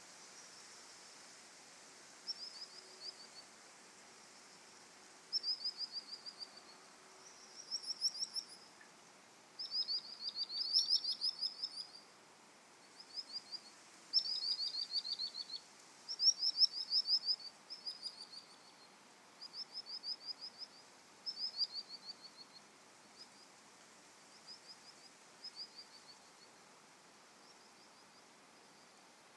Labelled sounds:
Common Sandpiper (Actitis hypoleucos)
- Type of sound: nocturnal flight call
- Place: Saint-Pavace, Sarthe, Pays de la Loire, France
- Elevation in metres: 50
- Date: 2020-08-28 01:00